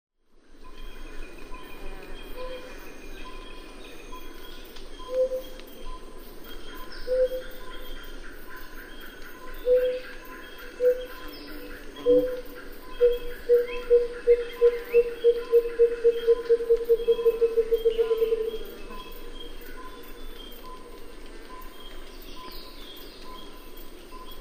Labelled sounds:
Blue-headed Wood Dove (Turtur brehmeri)